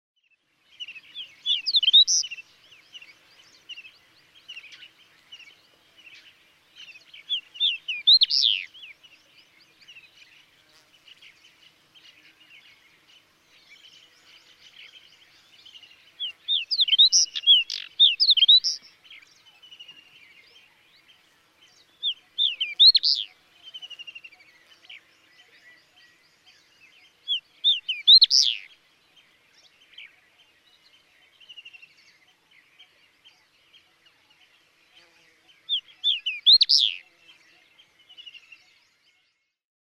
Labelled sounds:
Pied Bush Chat (Saxicola caprata)
- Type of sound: song
- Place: Corbett NP, Uttaranchal, India
- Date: 2019-04-10 08:30